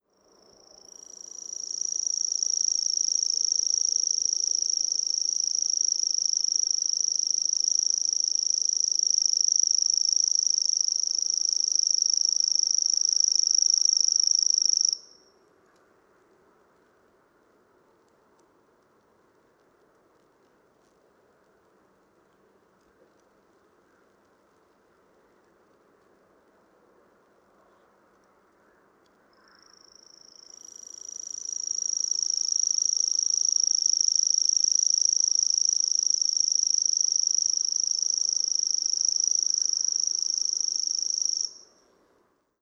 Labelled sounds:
Common Grasshopper Warbler (Locustella naevia)
- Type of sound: song
- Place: Ängsbacka, Umeå Municipality, Västerbottens län, Sweden
- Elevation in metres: 0
- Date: 2019-07-14 22:00